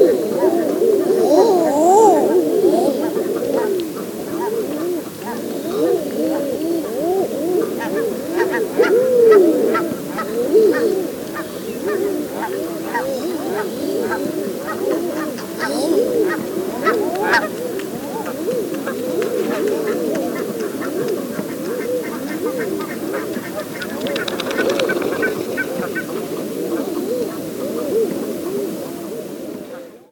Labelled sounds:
Common Eider (Somateria mollissima)
- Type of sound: call